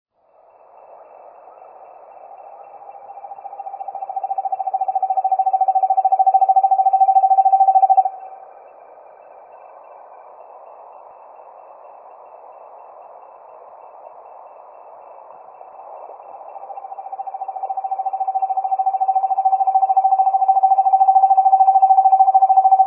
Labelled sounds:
Black-capped Screech Owl (Megascops atricapilla)
- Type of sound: song
- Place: Reserva Itabo, Itaipu, Paraguay
- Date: 2003-09-03